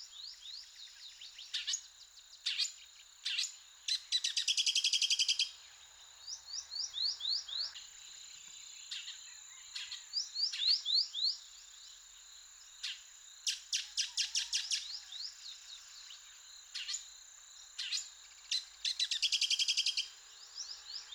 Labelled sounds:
White-throated Towhee (Melozone albicollis)